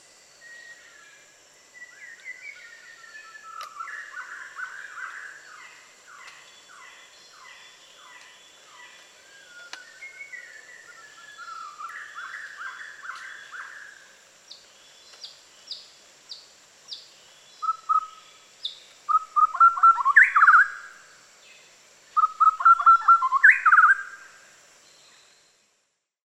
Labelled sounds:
White-crowned Shama (Copsychus stricklandii)
- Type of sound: song